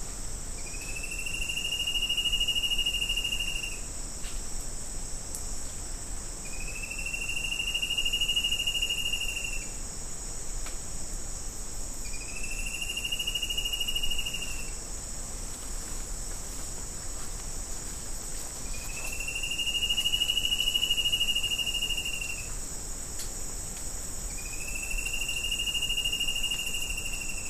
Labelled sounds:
Humaita Antbird (Myrmelastes humaythae)
- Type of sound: song